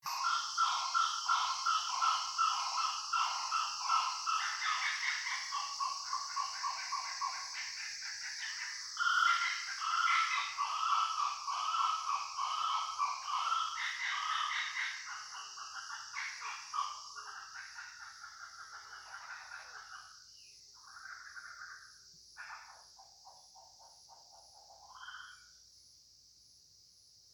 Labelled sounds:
Blue-winged Kookaburra (Dacelo leachii)
- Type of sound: duet
- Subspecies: leachii
- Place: Holmes, Darwin Municipality, Northern Territory, Australia
- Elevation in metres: 10
- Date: 2021-10-29 09:27